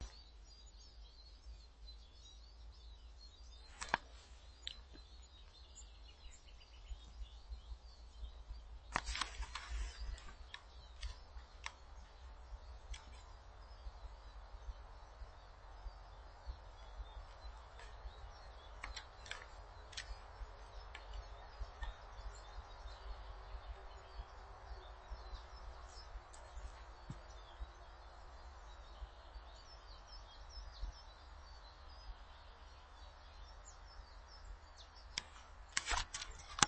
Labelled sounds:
Eurasian Siskin (Spinus spinus)
- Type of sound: call, song
- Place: Gmina Babice (near Zagórze), Powiat chrzanowski, Małopolskie, Poland
- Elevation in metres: 360
- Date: 2021-04-02 12:36